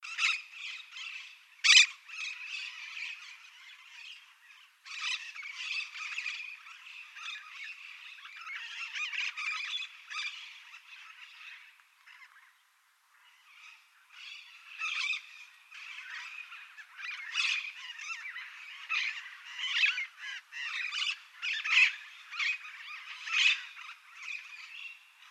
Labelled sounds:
Slender-billed Parakeet (Enicognathus leptorhynchus)
- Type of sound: call
- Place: Los Muermos, Llanquihue, X Región, Chile
- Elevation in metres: 100
- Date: 2015-04-23 15:00